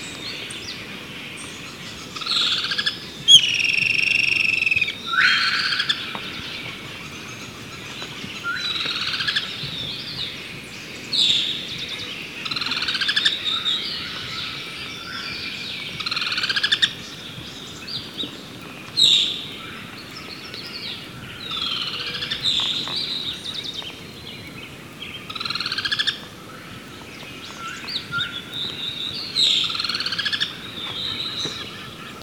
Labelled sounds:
Blackish-headed Spinetail (Synallaxis tithys)
- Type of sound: song